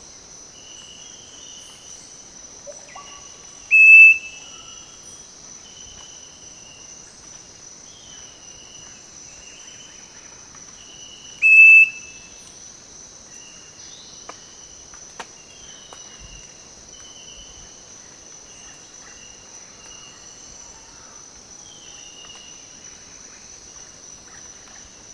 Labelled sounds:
Southern Nightingale-Wren (Microcerculus marginatus)
- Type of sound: song